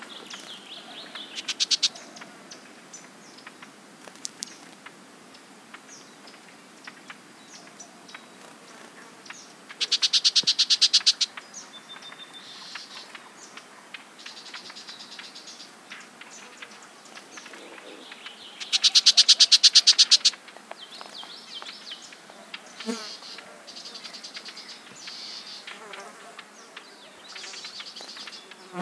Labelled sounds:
Black-tailed Gnatcatcher (Polioptila melanura)
- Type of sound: song
- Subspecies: lucida
- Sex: male
- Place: Havasu National Wildlife Refuge (near Topock), Mohave, Arizona, United States
- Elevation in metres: 140
- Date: 2014-07-27 06:05
- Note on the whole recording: High pass filter ran and amplified. Habitat creation site with plantings of arrow weed, mesquite, and cottonwood/willows. The Yellow-billed Cuckoo in the background was not a real bird, but from a permitted surveyor